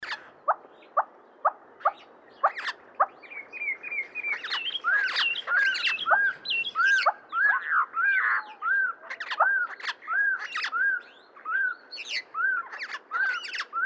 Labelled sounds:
Northern Red-billed Hornbill (Tockus erythrorhynchus)
- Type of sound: call
- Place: Sandia Lodge nr Lake Baringo, Kenya
- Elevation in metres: 1000
- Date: 2018-11-19 18:01